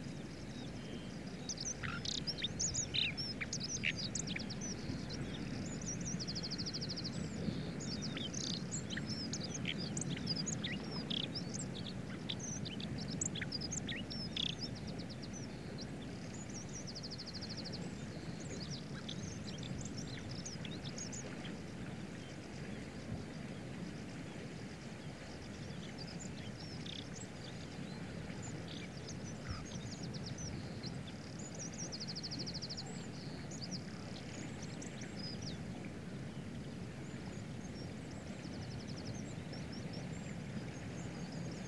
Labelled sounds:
Dunnock (Prunella modularis)
- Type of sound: subsong